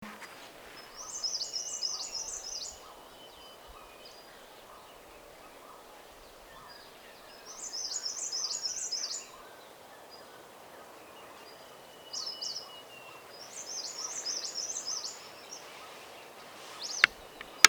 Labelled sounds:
Davison's Leaf Warbler (Phylloscopus intensior)
- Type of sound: call, song
- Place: Mon Pin, Amphoe Fang, Chang Wat Chiang Mai, Thailand
- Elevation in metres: 1600
- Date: 2016-03-29 07:30
- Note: probably a phylo warbler no further details